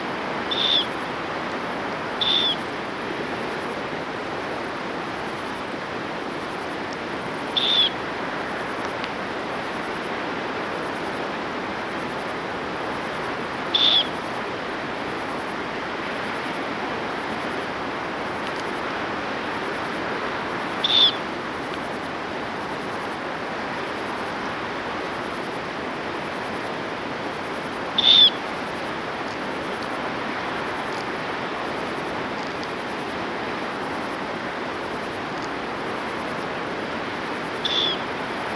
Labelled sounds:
Dunlin (Calidris alpina)
- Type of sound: flight call, nocturnal flight call
- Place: Ouessant, Finistère, Bretagne, France
- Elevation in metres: 30
- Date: 2020-08-18 01:00